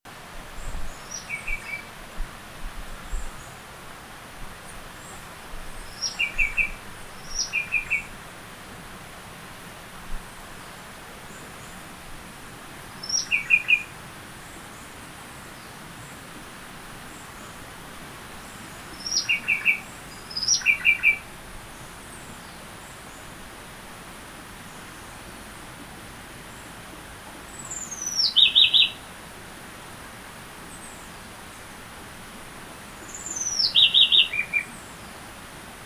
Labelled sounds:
Bay Wren (Cantorchilus nigricapillus)
- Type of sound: call, song
- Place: San Francisco Nature Reserve, Torti, Panama
- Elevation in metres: 320
- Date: 2017-10-11 10:03
- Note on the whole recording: Bay Wren was singing and foraging about 3 m from me, in brush along the edge of a creek. There are no cuts in this recording; however, it was noise-reduced (to minimize sounds from the creek) and then normalized to -6 dB